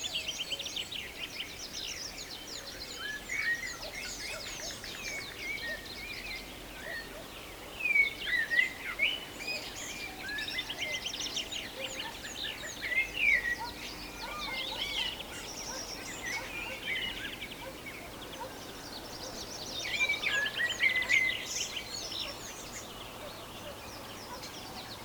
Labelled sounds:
Common Blackbird (Turdus merula)
- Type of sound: song